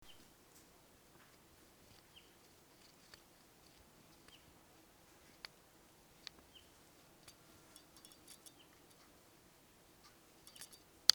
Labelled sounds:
Guatemalan Tyrannulet (Zimmerius vilissimus)
- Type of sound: song
- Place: Chelemha Private Reserve, Alta Verapaz, Guatemala
- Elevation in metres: 2300
- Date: 2015-03-19 11:00